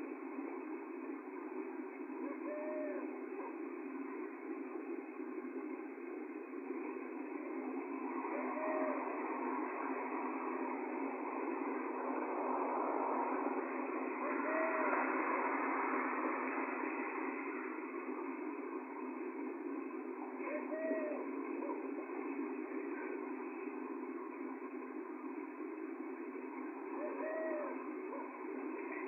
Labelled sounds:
Eurasian Collared Dove (Streptopelia decaocto)
- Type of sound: song